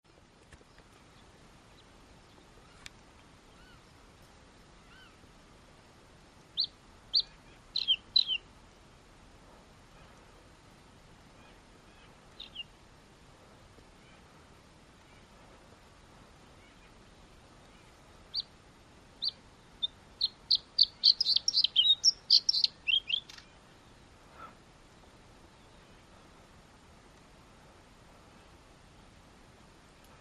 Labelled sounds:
Bluethroat (Luscinia svecica)
- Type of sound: song
- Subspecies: volgae
- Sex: male
- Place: Toky, Pidvolochys'kyi district, Ternopil's'ka oblast, Ukraine
- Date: 2014-04-22